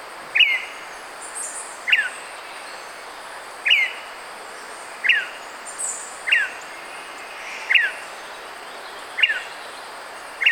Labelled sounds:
Grey-breasted Wood Wren (Henicorhina leucophrys)